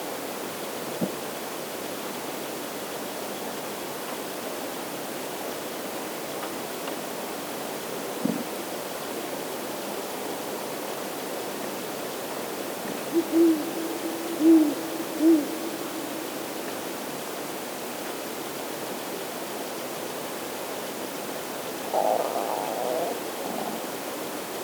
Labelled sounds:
Great Horned Owl (Bubo virginianus)
- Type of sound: song